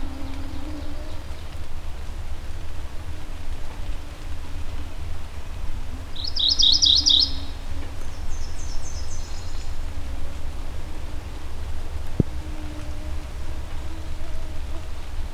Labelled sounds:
Mourning Warbler (Geothlypis philadelphia)
- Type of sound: song